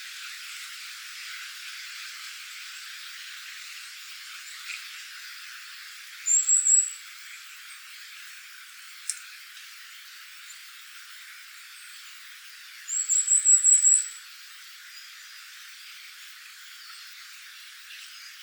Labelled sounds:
Goldcrest (Regulus regulus)
- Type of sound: call